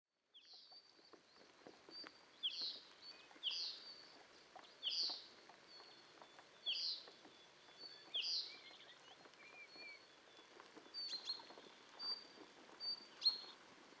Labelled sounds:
Common Chaffinch (Fringilla coelebs)
- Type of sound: call, song
- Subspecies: alexandrovi
- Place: Roodbarak, Iran
- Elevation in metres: 1400
- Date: 2017-04-15 11:15